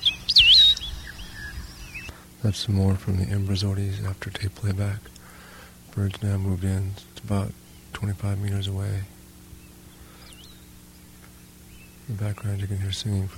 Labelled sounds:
Wedge-tailed Grass Finch (Emberizoides herbicola)
- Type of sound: song